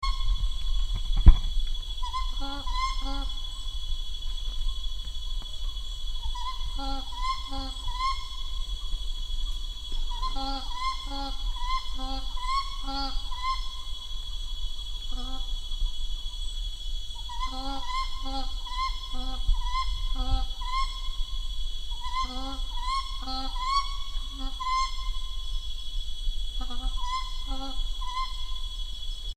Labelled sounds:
White-winged Duck (Asarcornis scutulata)
- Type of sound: call
- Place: Prey Veng, Cambodia
- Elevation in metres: 90
- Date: 2013-01-18 17:00